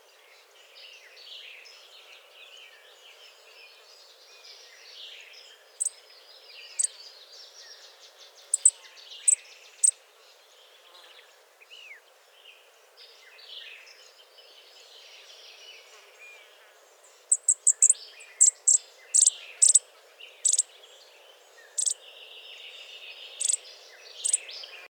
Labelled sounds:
Chipping Sparrow (Spizella passerina)
- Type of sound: begging call